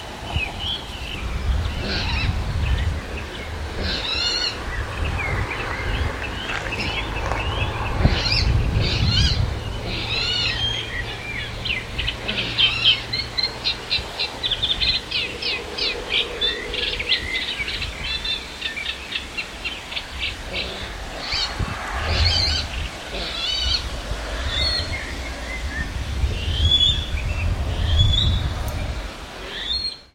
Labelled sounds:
Water Rail (Rallus aquaticus)
- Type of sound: call